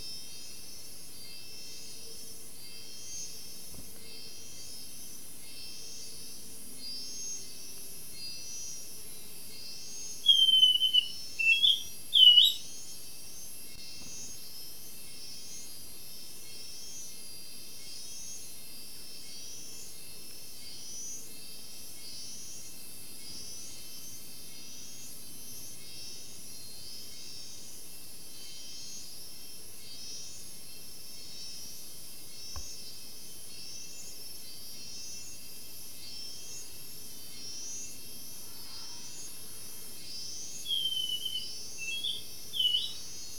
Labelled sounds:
Brown-winged Schiffornis (Schiffornis turdina)
- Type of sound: song